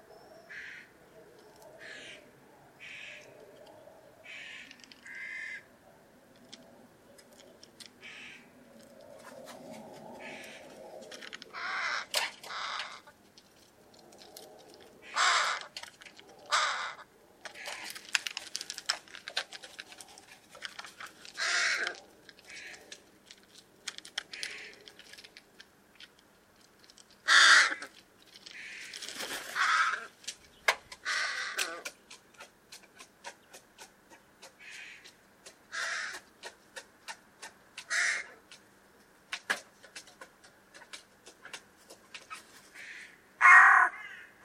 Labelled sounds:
Hooded Crow (Corvus cornix)
- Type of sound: call